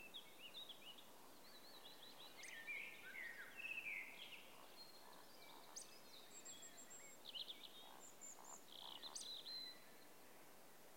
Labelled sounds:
Eurasian Woodcock (Scolopax rusticola)
- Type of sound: nocturnal flight call, song
- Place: Vysoké Tatry, Štrbské Pleso, Slovakia
- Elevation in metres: 1100
- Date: 2023-05-10 20:00